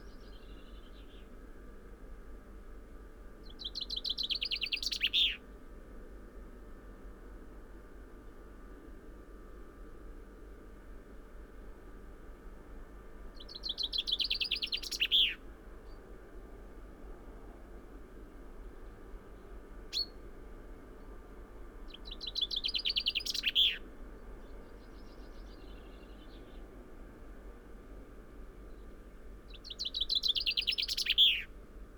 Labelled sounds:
Common Chaffinch (Fringilla coelebs)